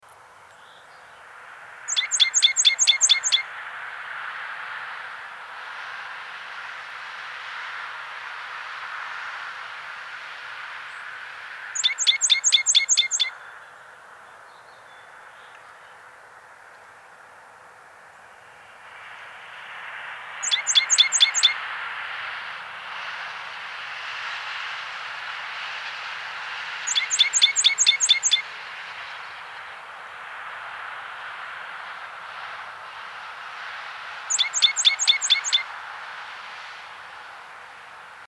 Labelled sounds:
Canyon Towhee (Melozone fusca)
- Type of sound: song
- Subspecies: mesata
- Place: Pueblo Lake State Park, Pueblo Co., Colorado, United States
- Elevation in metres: 1500
- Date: 2015-04-20 07:37
- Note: Same bird as XC361866